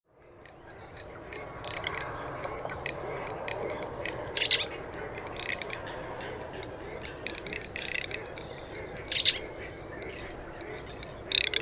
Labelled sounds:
Garganey (Spatula querquedula)
- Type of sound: song
- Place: Gmina Puchaczów (near Nadrybie-Wieś), łęczyński, lubelskie, Poland
- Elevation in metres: 170
- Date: 2015-03-21 17:40